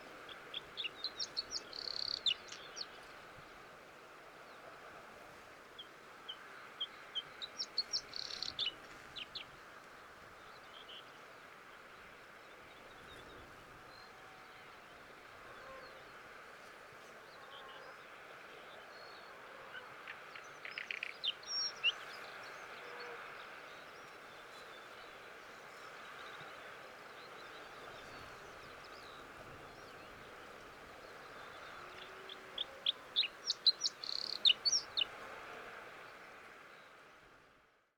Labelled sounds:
Bluethroat (Luscinia svecica)
- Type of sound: song